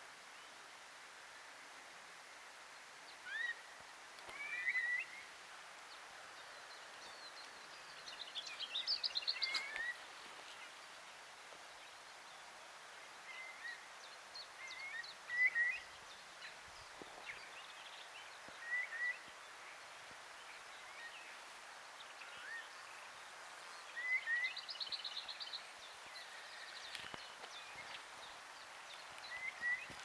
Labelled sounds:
Eurasian Curlew (Numenius arquata)
- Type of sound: flight call